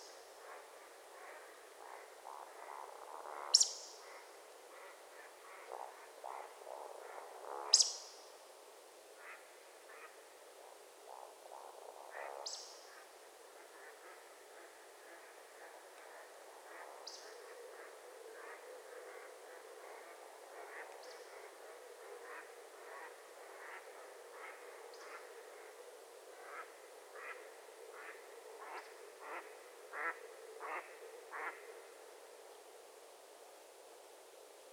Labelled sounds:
Eurasian Woodcock (Scolopax rusticola)